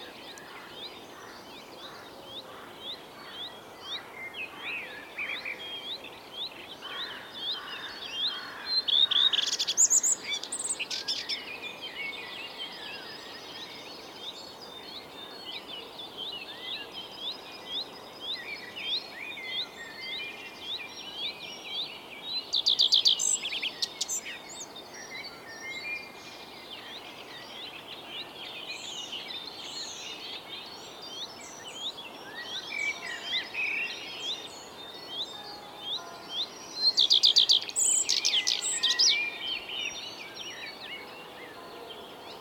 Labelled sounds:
Common Redstart (Phoenicurus phoenicurus)